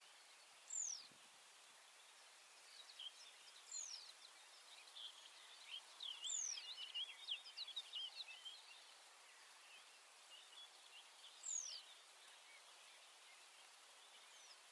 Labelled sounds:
Western Yellow Wagtail (Motacilla flava)
- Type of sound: call
- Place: Ostholstein (near Ahrensbök), Schleswig-Holstein, Germany
- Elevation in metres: 10
- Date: 2015-06-01 07:56
- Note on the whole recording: used Highpass and noisefilter